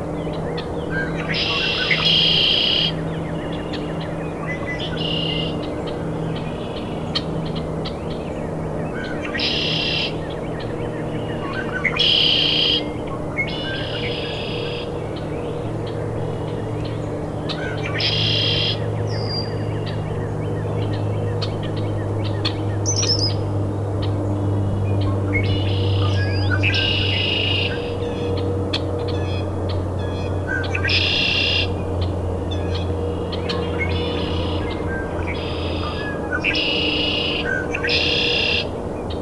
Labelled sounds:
Red-winged Blackbird (Agelaius phoeniceus)